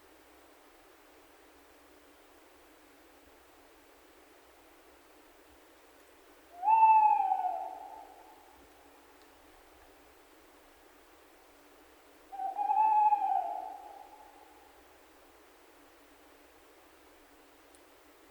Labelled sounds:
Tawny Owl (Strix aluco)